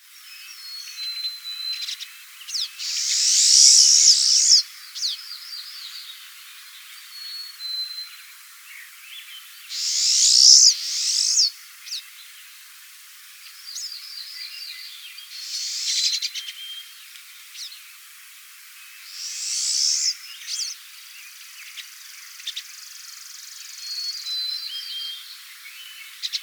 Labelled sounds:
Pine Siskin (Spinus pinus)
- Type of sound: call
- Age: adult
- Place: S Fork Toats Coulee Road, Okanogan County, Washington, United States
- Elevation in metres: 1400
- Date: 2020-06-19 6:15
- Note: Bird in mixed forest/grassy area